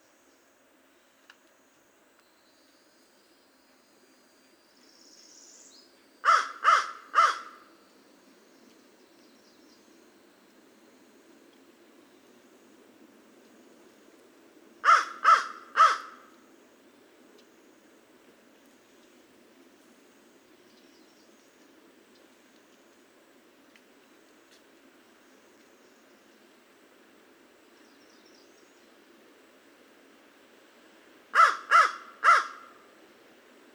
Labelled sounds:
American Crow (Corvus brachyrhynchos)
- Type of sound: call